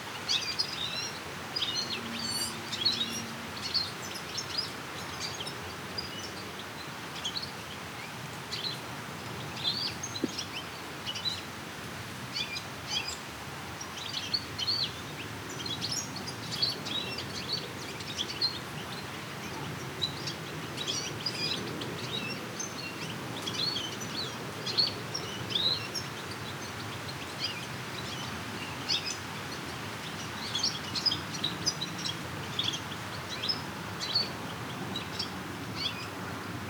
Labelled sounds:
European Goldfinch (Carduelis carduelis)